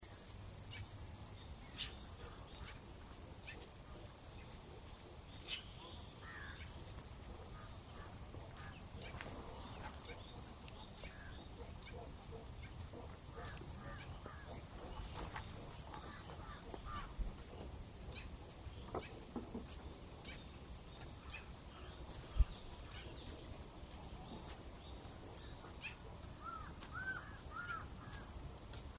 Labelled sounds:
Spiny Babbler (Turdoides nipalensis)
- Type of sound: song
- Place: Shanti Stupa, Pokhara, Nepal
- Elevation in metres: 1200
- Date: 2017-03-11 08:22